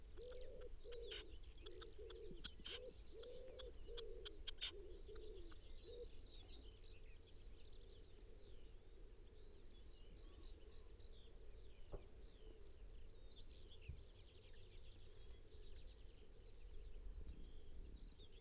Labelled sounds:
Red-legged Partridge (Alectoris rufa)
- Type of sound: song
- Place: Ryedale District (near West Lutton), North Yorkshire, England, United Kingdom
- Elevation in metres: 100
- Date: 2015-05-22 05:43
- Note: Red-legged partridge song ..? ... not filtered ... parabolic